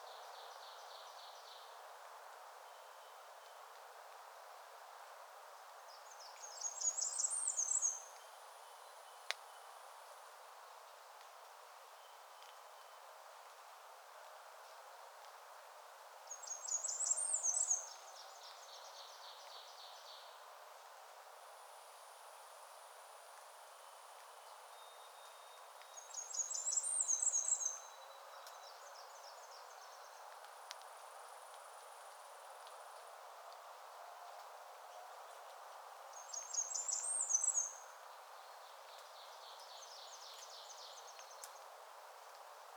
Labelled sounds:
Blackburnian Warbler (Setophaga fusca)
- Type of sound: song